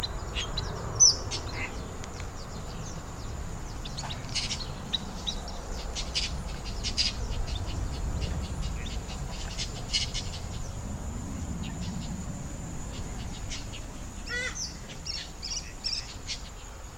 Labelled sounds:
Black-headed Weaver (Ploceus melanocephalus)
- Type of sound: call
- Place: Observatório de São Lourenço (near Almancil), Loulé, Faro, Portugal
- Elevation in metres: 0
- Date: 2023-08-30 12:25